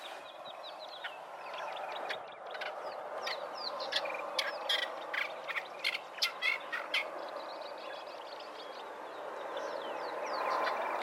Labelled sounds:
Olive-tree Warbler (Hippolais olivetorum)
- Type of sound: song
- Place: Tutume, Central District, Botswana
- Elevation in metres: 950
- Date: 2016-12-10 07:30
- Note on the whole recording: Bird seen calling from a small tree in scrubland. Traffic sounds from a busy road nearby were slightly filtered out